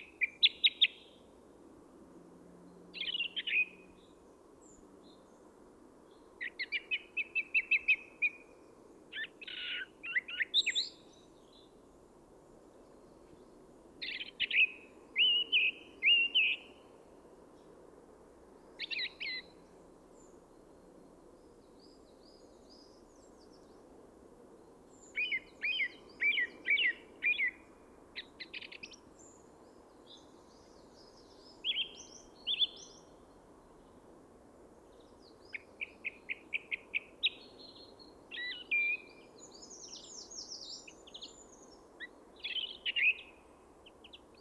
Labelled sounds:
Song Thrush (Turdus philomelos)
- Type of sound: song